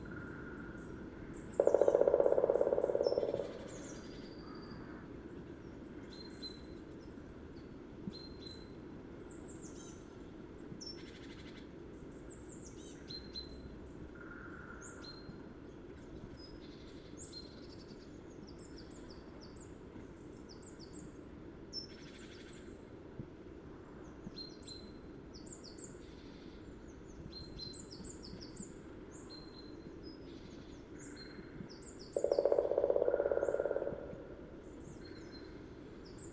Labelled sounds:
Black Woodpecker (Dryocopus martius)
- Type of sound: drumming
- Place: Raizeux, Yvelines, Île-de-France, France
- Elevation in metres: 130
- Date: 2021-02-14 08:00